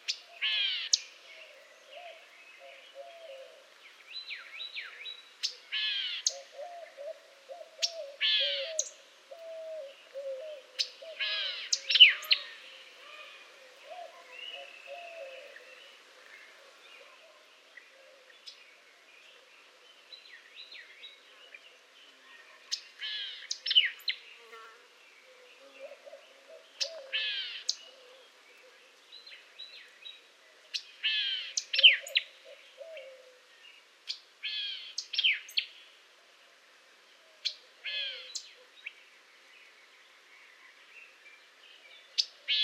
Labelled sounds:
White-eyed Vireo (Vireo griseus)
- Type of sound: song